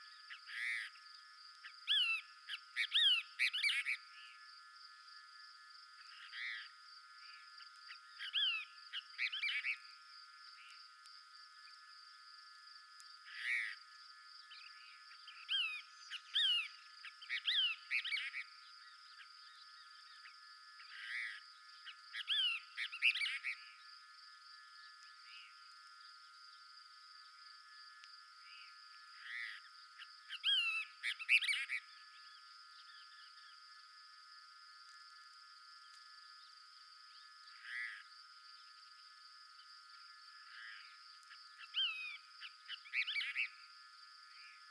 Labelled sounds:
Cassin's Kingbird (Tyrannus vociferans)
- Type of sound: song